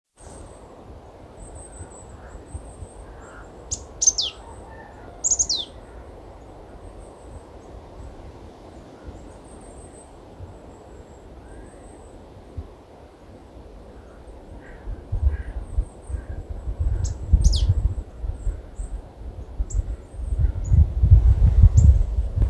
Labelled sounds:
Marsh Tit (Poecile palustris)
- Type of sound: call
- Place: Traktorsporet, Bakkerne øst for Stengården, Møn, Denmark
- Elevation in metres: 50
- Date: 2022-10-21 09:56
- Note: Bird seen at close range (2- 5 m) in a thicket of Rosa sp. (R. rubiginosa or R. canina) eating their fruits. It was frequently calling between processing the fruits